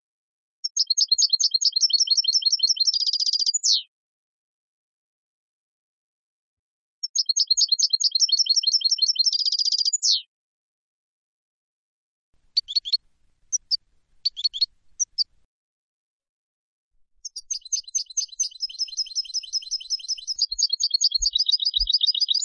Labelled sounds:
European Goldfinch (Carduelis carduelis)
- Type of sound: song